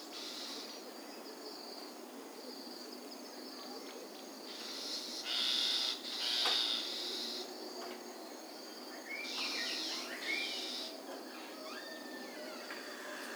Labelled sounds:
Northern Fiscal (Lanius humeralis)